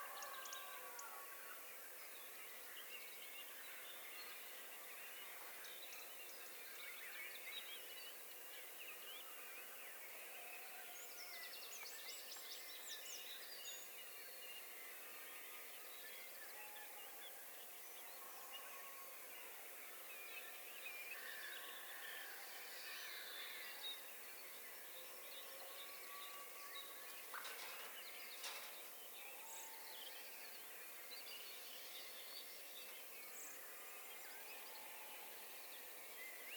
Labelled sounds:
Common Blackbird (Turdus merula)